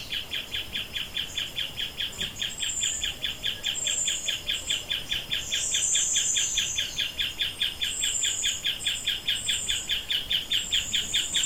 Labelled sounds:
Magdalena Tapaculo (Scytalopus rodriguezi)
- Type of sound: song